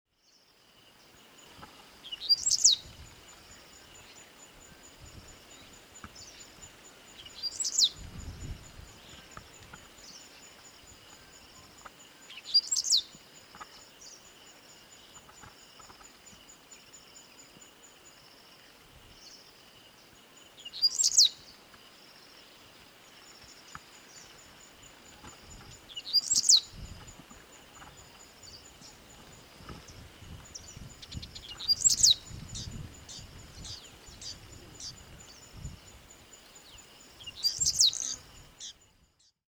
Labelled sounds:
Cinnamon-breasted Bunting (Emberiza tahapisi)
- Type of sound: song
- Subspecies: tahapisi
- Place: Gembe Hills, Kenya
- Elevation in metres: 1500
- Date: 2017-11-27 09:30